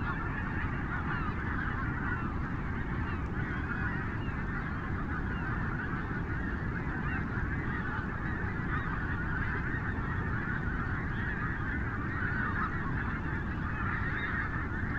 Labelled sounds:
Pink-footed Goose (Anser brachyrhynchus)